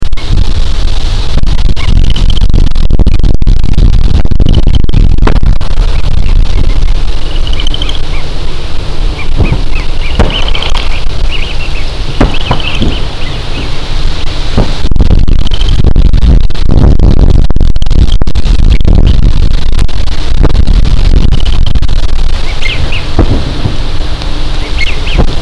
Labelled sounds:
American Wigeon (Mareca americana)
- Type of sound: call
- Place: Wood Buffalo (near Fort McMurray), Division No. 16, Alberta, Canada
- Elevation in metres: 260
- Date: 2013-06-08 22:00